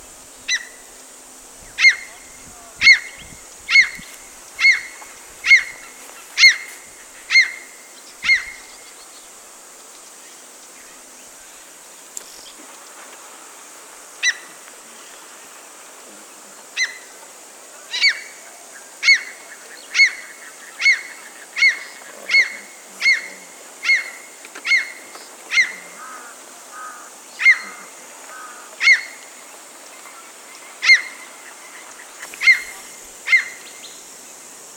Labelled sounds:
Swamp Francolin (Ortygornis gularis)
- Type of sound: song
- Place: Kaziranga National Park (watch tower), Golaghat, Assam, India
- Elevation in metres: 70
- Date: 2017-03-08 08:00
- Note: At least two birds present in tall grassland